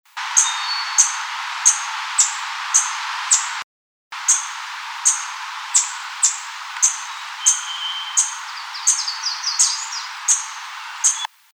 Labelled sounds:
Violet Sabrewing (Campylopterus hemileucurus)
- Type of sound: call
- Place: Monteverde Cloudforest Reserve, Puntarenas, Costa Rica
- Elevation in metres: 1700
- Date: 2002-04-26 00:00